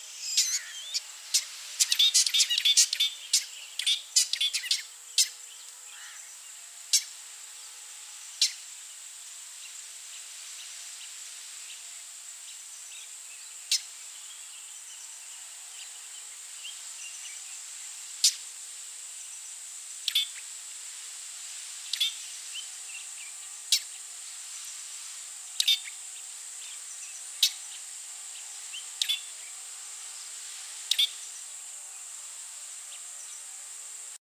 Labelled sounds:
Fork-tailed Drongo (Dicrurus adsimilis)